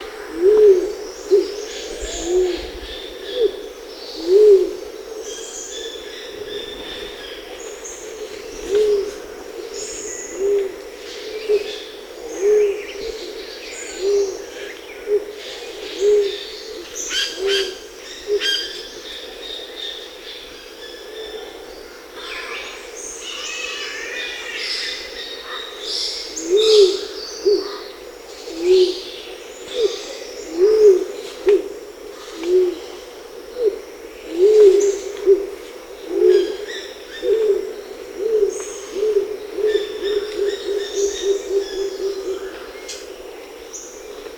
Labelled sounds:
Rose-crowned Fruit Dove (Ptilinopus regina)
- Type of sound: call, song
- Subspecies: regina
- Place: Mary Cairncross Scenic Reserve, Maleny, Queensland, Australia
- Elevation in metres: 460
- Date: 2016-12-31 07:30
- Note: Several birds calling alternately with a pair dueting at the end. Rainforest